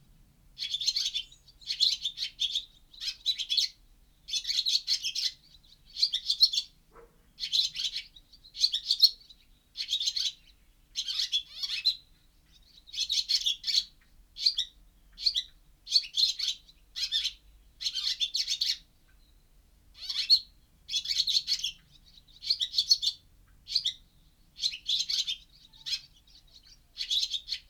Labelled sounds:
Barn Swallow (Hirundo rustica)
- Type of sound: song